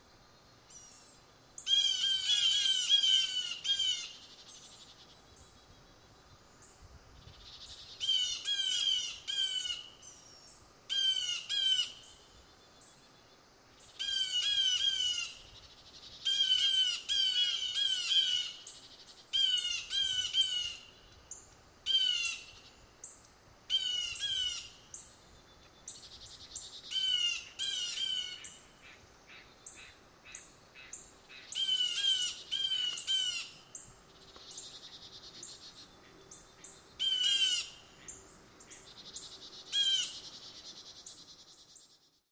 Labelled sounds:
Blue Jay (Cyanocitta cristata)
- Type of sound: call
- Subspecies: cristata
- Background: Carolina Chickadee (Poecile carolinensis), Green Tree Frog (Hyla cinerea)
- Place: Savannah, Chatham, Georgia, United States
- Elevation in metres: 9
- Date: 2013-06-23 15:00
- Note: Several jays moving about in a deciduous tree and calling back and forth for no apparent reason. This appears to be common behavior. The volume was boosted slightly